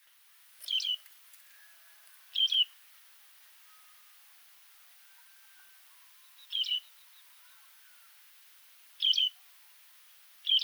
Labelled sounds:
Great Grey Shrike (Lanius excubitor)
- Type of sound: call, song
- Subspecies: leucopygos
- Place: Gamadji Sare, Podor, Senegal
- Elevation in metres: 10
- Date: 2018-01-05 16:45
- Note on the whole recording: Same bird as XC398806; ssp. based on location